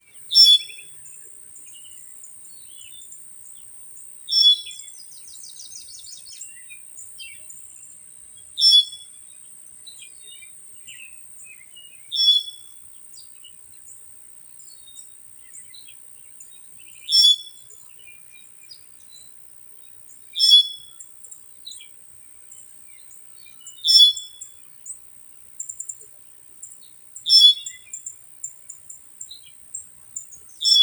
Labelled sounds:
Brown-backed Solitaire (Myadestes occidentalis)
- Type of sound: call
- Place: Micoxtla, Xico, Veracruz, Mexico
- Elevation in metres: 2000
- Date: 2021-06-01 15:00